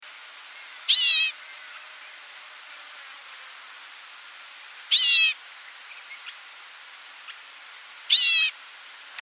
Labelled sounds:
Cape Longclaw (Macronyx capensis)
- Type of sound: call
- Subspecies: colletti
- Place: Kaapsehoop, South Africa
- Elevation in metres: 1600
- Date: 2010-01-01 6:54